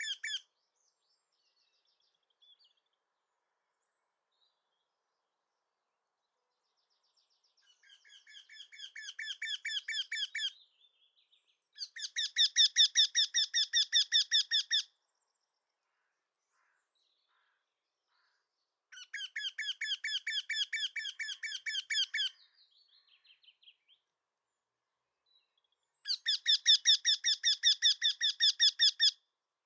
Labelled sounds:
Eurasian Wryneck (Jynx torquilla)